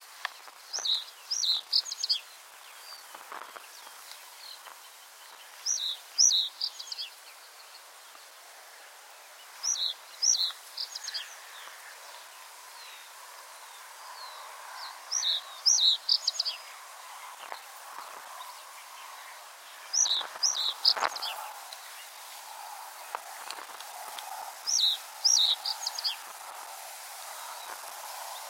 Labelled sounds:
Common Reed Bunting (Emberiza schoeniclus)
- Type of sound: song
- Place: Wetteraukreis (near Echzell), Darmstadt, Hessen, Germany
- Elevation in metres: 120
- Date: 2015-05-28 11:00